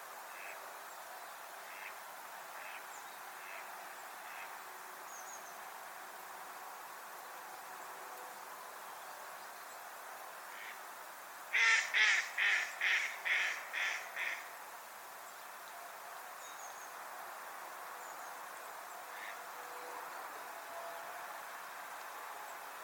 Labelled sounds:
Mallard (Anas platyrhynchos)
- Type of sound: call
- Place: Handschuhsheimer Feld, (near Heidelberg), Baden-Württemberg, Germany
- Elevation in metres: 110
- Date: 2021-11-22 12:01